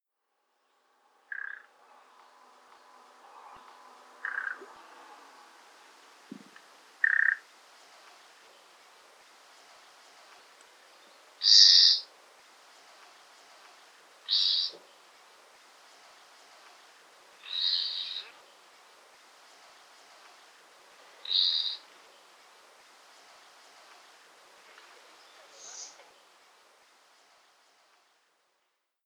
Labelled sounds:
Common Nightingale (Luscinia megarhynchos)
- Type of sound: alarm call, call
- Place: Aljarafe (near Aznalcázar), Sevilla, Andalucía, Spain
- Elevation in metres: 10
- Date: 2018-08-02 09:36